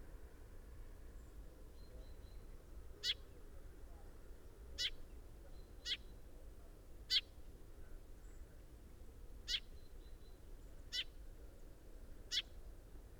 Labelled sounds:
Eurasian Tree Sparrow (Passer montanus)
- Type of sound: call